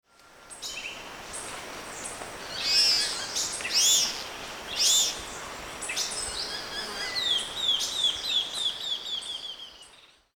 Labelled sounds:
Zimmer's Flatbill (Tolmomyias assimilis)
- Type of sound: call
- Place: bolivar, el pauji road, cinco rancho, Venezuela
- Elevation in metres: 800
- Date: 2010-12-05